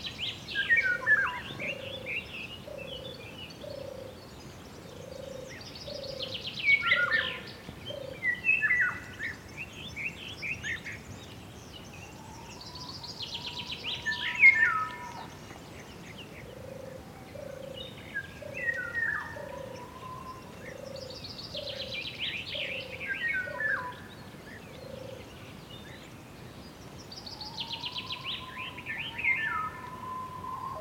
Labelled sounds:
Eurasian Golden Oriole (Oriolus oriolus)
- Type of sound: song